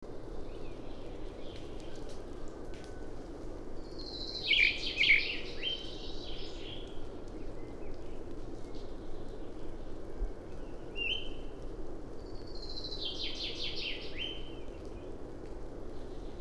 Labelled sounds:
Ring Ouzel (Turdus torquatus)
- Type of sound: song
- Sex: male
- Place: Stepantsminda, Mtskheta-Mtianeti, Georgia
- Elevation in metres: 1900
- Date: 2009-05-28 10:30